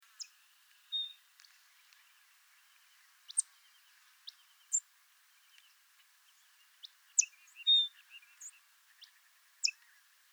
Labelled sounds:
Rufous-winged Sparrow (Peucaea carpalis)
- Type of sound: song
- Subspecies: carpalis
- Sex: male
- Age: adult
- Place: Silver Creek, Perilla Mountains, Cochise County, Arizona, United States
- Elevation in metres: 1300
- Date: 2020-04-11 10:11
- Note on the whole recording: exposed perch 2 m up on a dead branch above a ceanothus, seemingly warming up with introductory notes, then eventually more complete song; interval shortened at 1:19, then a few more introductory notes followed from on top of a 1.5 m shrub, after which it dropped down again